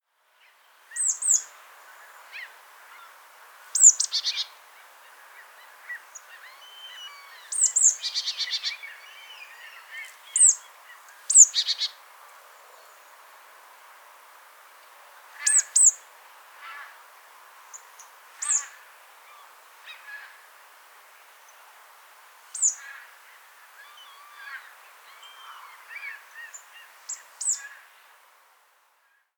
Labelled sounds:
Marsh Tit (Poecile palustris)
- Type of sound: call
- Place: Levanger, Nord-Trøndelag, Norway
- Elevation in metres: 60
- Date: 2015-04-19 07:00